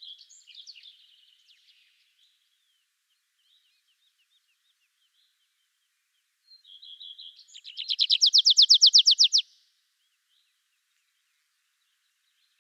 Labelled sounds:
Tree Pipit (Anthus trivialis)
- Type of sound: song